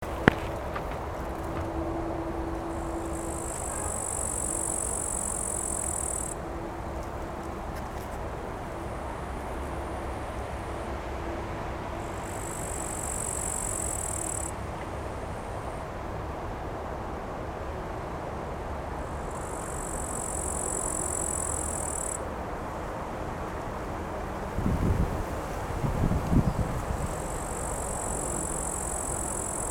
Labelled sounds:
Tettigonia caudata
- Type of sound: calling song
- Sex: male
- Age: adult
- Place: Cheboksary, Gorod Cheboksary, Chuvashia Republic, Russian Federation
- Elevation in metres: 180
- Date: 2020-07-31 11:00